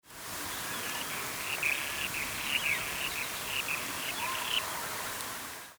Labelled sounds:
Spoon-billed Sandpiper (Calidris pygmaea)
- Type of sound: song
- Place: Beringovsky Coast, Anadyrsky District, Chukotskiy, Russian Federation
- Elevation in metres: 20
- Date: 2019-06-12 08:00